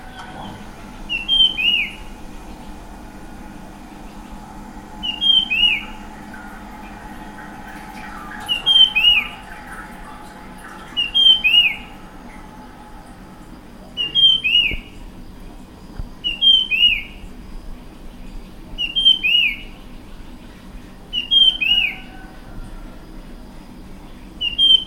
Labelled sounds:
Puff-throated Babbler (Pellorneum ruficeps)
- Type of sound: call
- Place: Kaeng Krachen National Park, Khao Pakarang, KM 7-12, Phetchaburi, Thailand
- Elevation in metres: 340
- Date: 2015-04-30 09:30